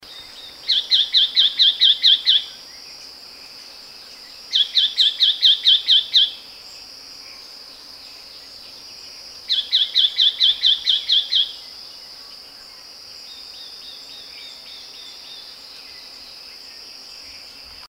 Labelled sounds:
Black-collared Apalis (Oreolais pulcher)
- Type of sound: song
- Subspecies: pulcher
- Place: Mount Oku, Bamenda Highlands, Cameroon
- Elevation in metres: 2300
- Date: 2012-04-05
- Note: Primary forest in understory brush